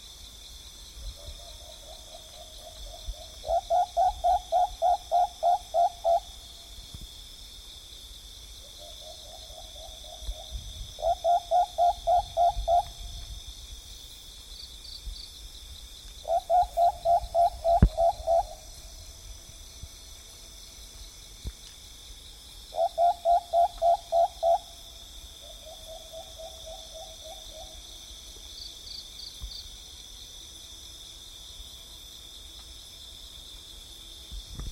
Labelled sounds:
Alor Boobook (Ninox plesseni)
- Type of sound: song